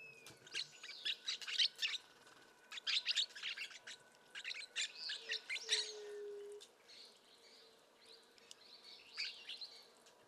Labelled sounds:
Mexican Parrotlet (Forpus cyanopygius)
- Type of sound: call